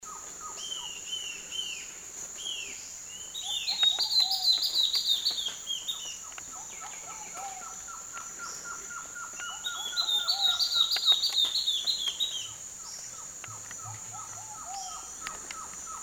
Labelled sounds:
Spot-backed Antbird (Hylophylax naevius)
- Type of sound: song
- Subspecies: naevius
- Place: Finca Las Delicias - Valparaíso, Caquetá, Colombia
- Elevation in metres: 240
- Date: 2021-04-02 07:00